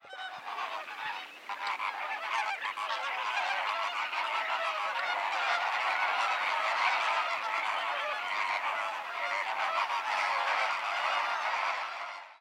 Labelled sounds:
Greater Flamingo (Phoenicopterus roseus)
- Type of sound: call, flight call
- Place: Marais de Remoules (Camargue), Arles, Bouches-du-Rhone, France
- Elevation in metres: 0
- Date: 2019-04-17 20:00